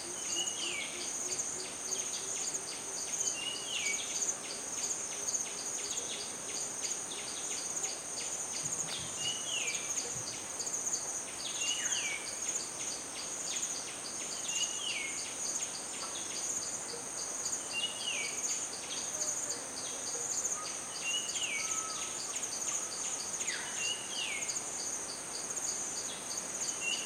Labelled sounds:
Puff-throated Babbler (Pellorneum ruficeps)
- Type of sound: call